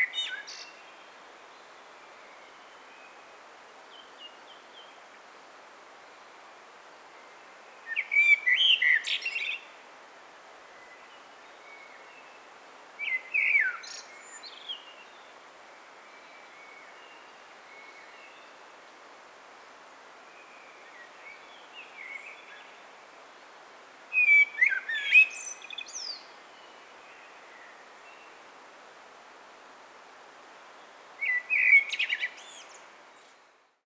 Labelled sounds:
Common Blackbird (Turdus merula)
- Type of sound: song